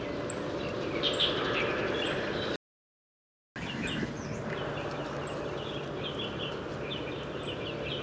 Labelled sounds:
Black-faced Bunting (Emberiza spodocephala)
- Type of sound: call
- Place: Dongyin Vegetable garden, Taiwan
- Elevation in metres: 20
- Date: 2021-04-16 11:00